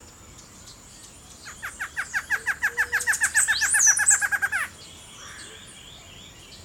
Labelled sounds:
Barred Antshrike (Thamnophilus doliatus)
- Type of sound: song
- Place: near Arnos Vale, Western Tobago, Trinidad & Tobago
- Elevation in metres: 30
- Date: 2013-05-06 06:00